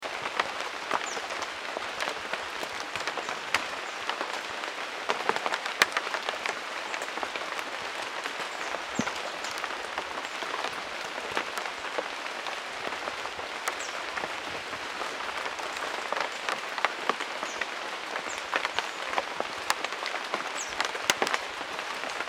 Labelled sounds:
Chapman's Bristle Tyrant (Pogonotriccus chapmani)
- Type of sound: call
- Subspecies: chapmani
- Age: adult
- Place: Uiramutã, State of Roraima, Brazil
- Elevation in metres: 1600
- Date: 2019-12-14 07:00